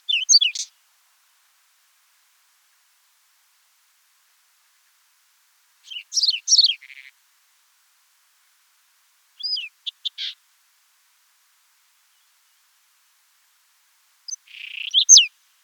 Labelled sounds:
Whinchat (Saxicola rubetra)
- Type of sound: song